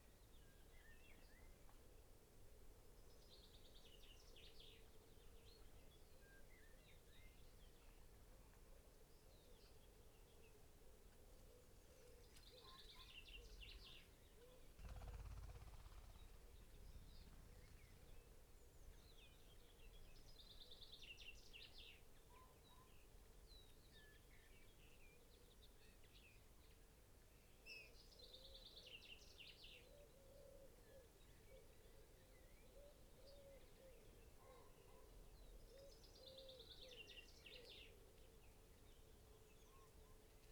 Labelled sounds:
Common Linnet (Linaria cannabina)
- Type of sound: song